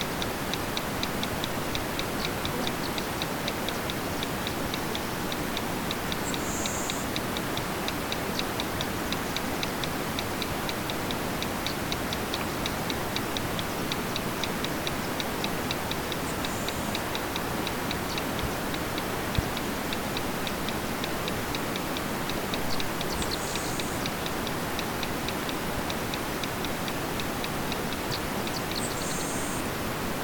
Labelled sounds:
Yellow Rail (Coturnicops noveboracensis)
- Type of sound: Song